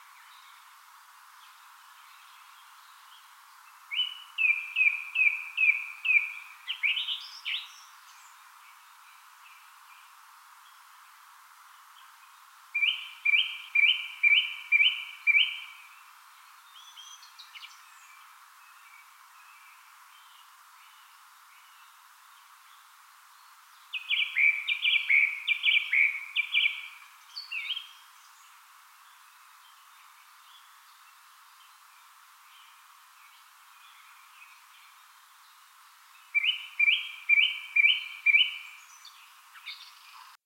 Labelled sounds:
Song Thrush (Turdus philomelos)
- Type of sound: song